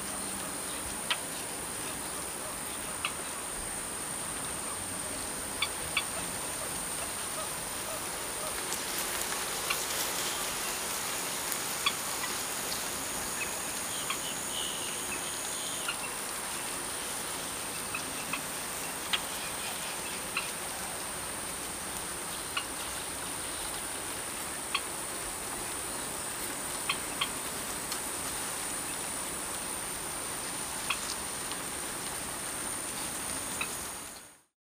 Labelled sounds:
Sora (Porzana carolina)
- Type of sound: call